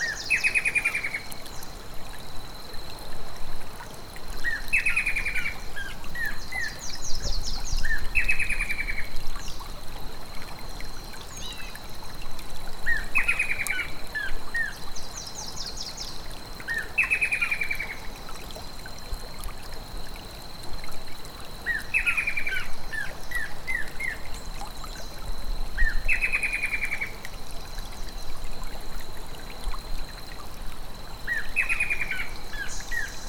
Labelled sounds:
Blackish Antbird (Cercomacroides nigrescens)
- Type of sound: song